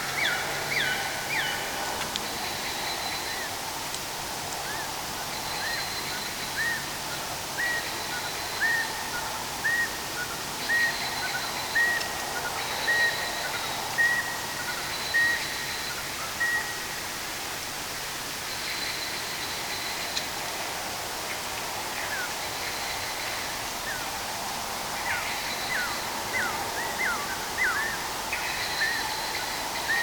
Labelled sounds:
Eurasian Pygmy Owl (Glaucidium passerinum)